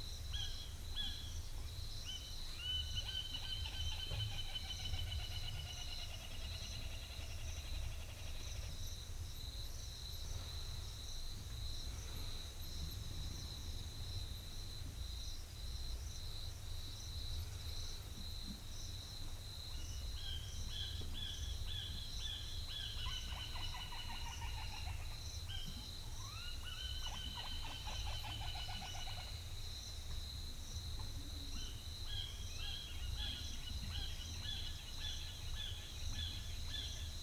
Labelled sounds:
Three-banded Courser (Rhinoptilus cinctus)